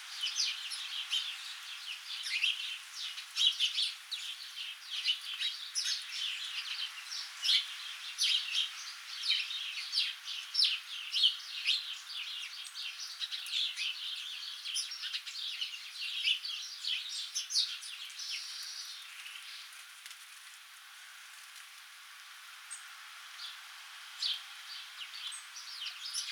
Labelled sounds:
House Sparrow (Passer domesticus)